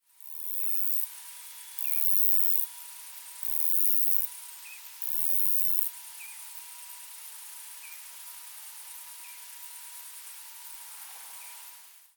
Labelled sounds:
Eurasian Dotterel (Charadrius morinellus)
- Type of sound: nocturnal flight call
- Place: Cassen, Landes, Nouvelle-Aquitaine, France
- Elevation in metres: 50
- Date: 2019-09-01 21:15
- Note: my first bird in NFC !! Captured with an audiomoth on the roof of my house. Thanks to Fred and Stan for the ID. High pass filter (2000 Hz, 12db), fade in fade out, amplification +10 db